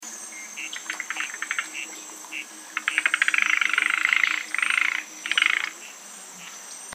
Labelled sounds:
Black-girdled Barbet (Capito dayi)
- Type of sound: call
- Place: Cristalino Jungle Lodge, MT, Brazil
- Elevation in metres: 250
- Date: 2009-10-15 08:50
- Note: calls from a female bird near a fruiting tree; song from another bird faintly audable in the background